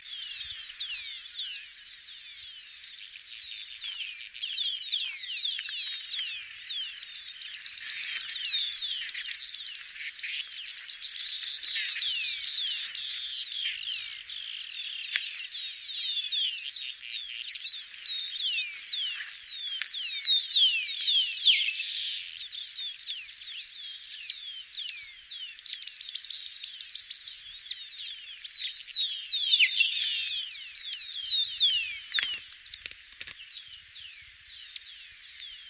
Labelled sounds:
Grassland Yellow Finch (Sicalis luteola)
- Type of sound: song
- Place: Lomas de Lachay, Lima, Peru
- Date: 2008-07-23 09:00
- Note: ID certainty 100%. (Archiv. tape 531 side A track 54 seq. A)